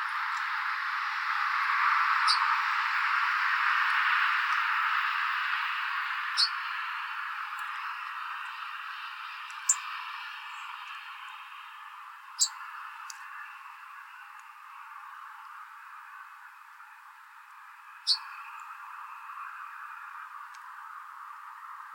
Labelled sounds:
Yellowhammer (Emberiza citrinella)